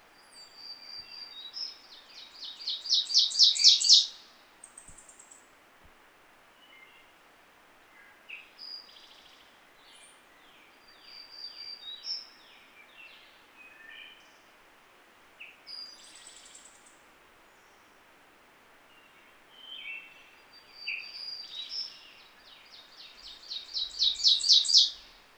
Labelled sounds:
Ovenbird (Seiurus aurocapilla)
- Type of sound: song
- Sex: male
- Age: adult
- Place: Cherry Lane, Alleghany County, North Carolina, United States
- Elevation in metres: 900
- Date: 2023-04-30 13:00